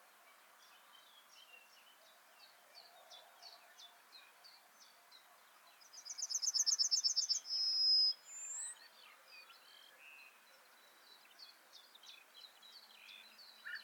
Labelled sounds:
Yellowhammer (Emberiza citrinella)
- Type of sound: song